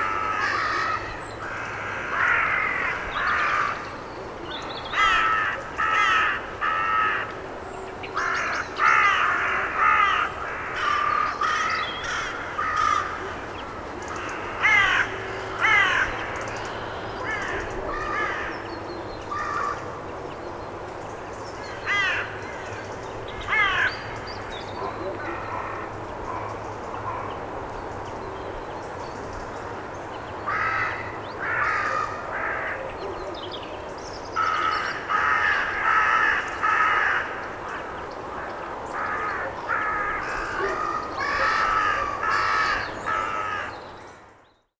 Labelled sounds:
Carrion Crow (Corvus corone)
- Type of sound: call